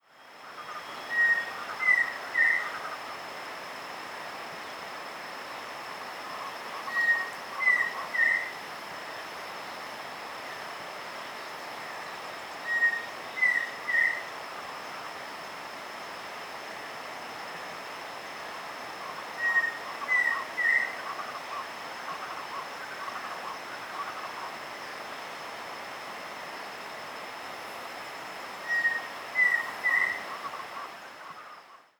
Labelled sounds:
Pheasant Cuckoo (Dromococcyx phasianellus)
- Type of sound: song
- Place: Pastaza, Ecuador
- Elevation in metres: 700
- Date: 2013-11-02 12:00
- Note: Riverside forest. Same bird as XC298855. Many thanks to Willem-Pier Vellinga for the identification help! High-pass filter (1500Hz, 6dB)